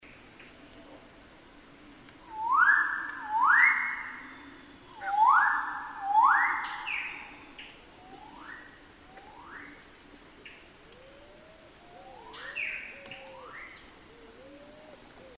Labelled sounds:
Magnificent Riflebird (Ptiloris magnificus)
- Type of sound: song
- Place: Kiunga Boys Town Road, Papua New Guinea
- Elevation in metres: 170
- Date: 2009-08-14 09:00
- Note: Compare this to Growling Riflebird: completely different